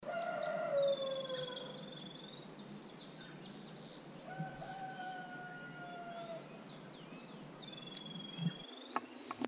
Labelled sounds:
Chestnut-crowned Becard (Pachyramphus castaneus)
- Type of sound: song
- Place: APA Capivari Monos, São Paulo, SP, Brazil
- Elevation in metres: 700
- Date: 2010-09-20 07:00